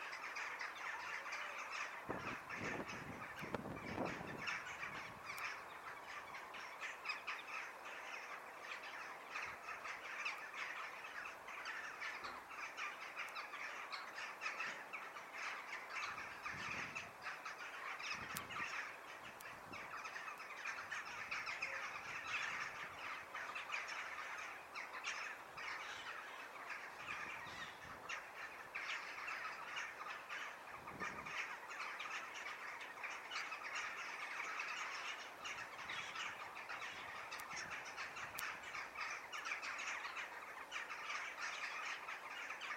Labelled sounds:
Western Jackdaw (Coloeus monedula)